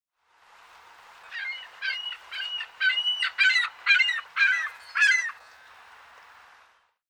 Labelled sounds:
Ring-billed Gull (Larus delawarensis)
- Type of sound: flight call
- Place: Jetty Park, Port Canaveral, Florida, United States
- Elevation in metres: 0
- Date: 2014-01-17 07:37
- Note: short flight by an adult, from small gull flock by man on bench, I presume they are hoping to be fed